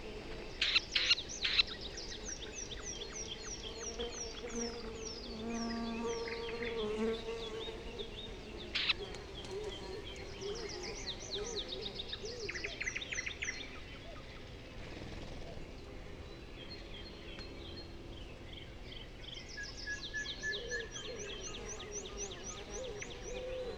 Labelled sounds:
Red-backed Shrike (Lanius collurio)
- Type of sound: song